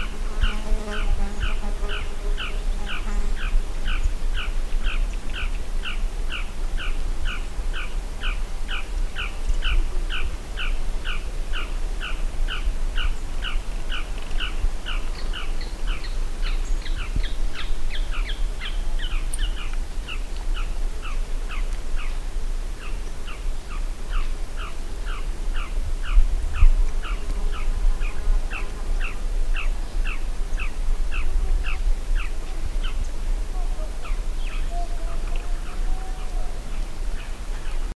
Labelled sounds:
Ampay Tapaculo (Scytalopus whitneyi)
- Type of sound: song